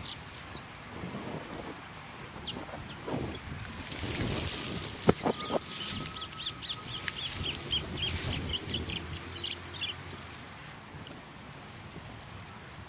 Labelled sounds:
Rusty-collared Seedeater (Sporophila collaris)
- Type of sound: song